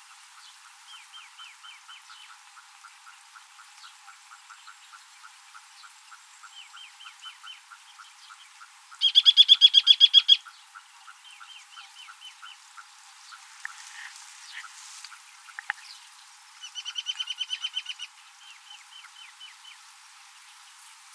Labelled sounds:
Reed Parrotbill (Calamornis heudei)
- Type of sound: song